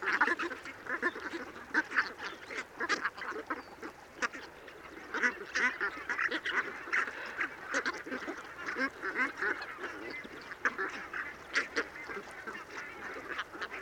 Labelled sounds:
Brant Goose (Branta bernicla)
- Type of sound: call